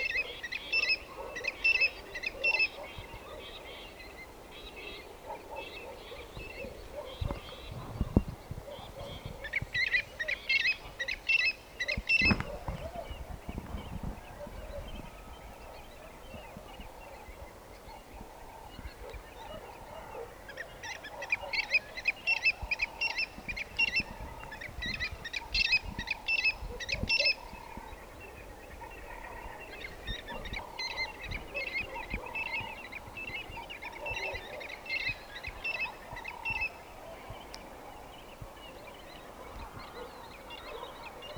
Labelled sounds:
Orange River Francolin (Scleroptila gutturalis)
- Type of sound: call